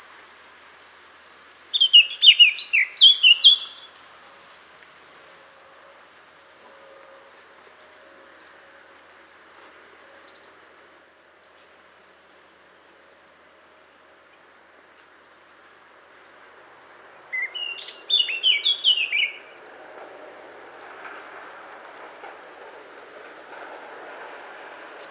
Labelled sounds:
Eurasian Blackcap (Sylvia atricapilla)
- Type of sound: song, song (leiern!)
- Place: Cala Moresca, Monte Argentario, Grosseto, Italy
- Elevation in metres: 150
- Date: 2011-04-20 17:00